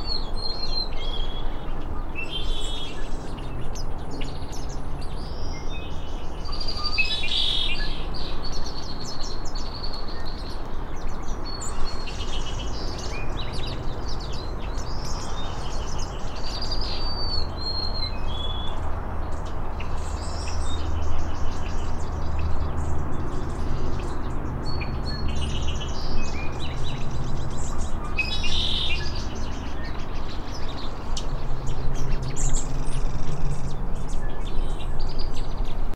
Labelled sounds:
Golden-crowned Sparrow (Zonotrichia atricapilla)